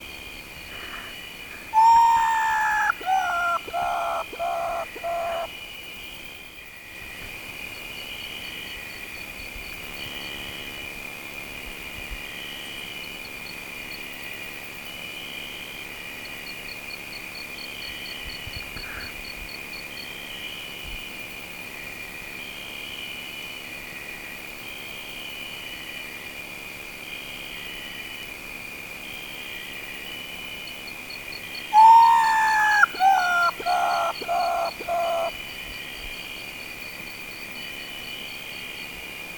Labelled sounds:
Common Potoo (Nyctibius griseus)
- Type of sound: song
- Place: Canaan - Ratachal 1, Peru
- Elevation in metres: 2100
- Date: 2022-07-06 19:00